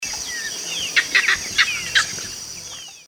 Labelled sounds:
Striated Heron (Butorides striata)
- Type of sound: flight call
- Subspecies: striata
- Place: Road to Remanso, Lençóis, Chapada Diamantina, BA, Brazil
- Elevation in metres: 400
- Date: 1997-07-23 16:56
- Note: Pond in farmland